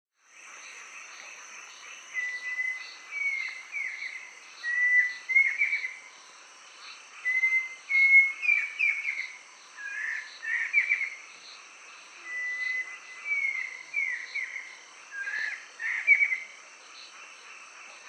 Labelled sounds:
Hook-billed Kingfisher (Melidora macrorrhina)
- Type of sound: song
- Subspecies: macrorrhina
- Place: near Malagufuk, Klasow Valley, Sorong, Papua Barat, Indonesia
- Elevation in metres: 100
- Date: 2019-08-20 18:00
- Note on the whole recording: Pair singing at dusk in forest edge